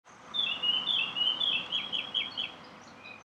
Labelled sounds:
Eurasian Blackcap (Sylvia atricapilla)
- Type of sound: song
- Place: Losone, Locarno, Ticino, Switzerland
- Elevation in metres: 240
- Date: 2017-06-16 09:30